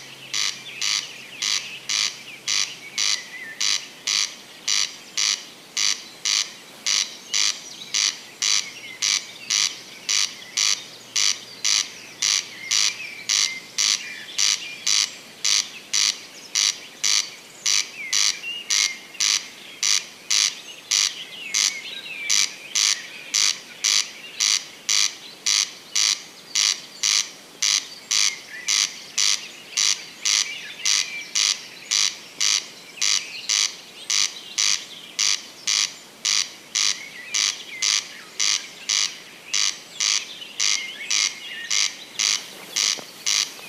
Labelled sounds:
Corn Crake (Crex crex)
- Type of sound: song